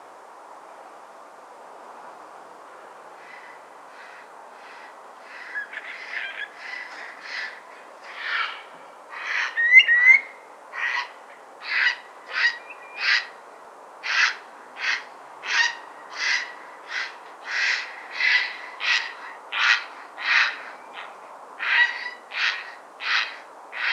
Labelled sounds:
Grey Heron (Ardea cinerea)
- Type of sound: alarm call, nocturnal flight call
- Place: Arnhem, Arnhem, Gelderland, Netherlands
- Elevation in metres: 10
- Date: 2019-12-01 18:31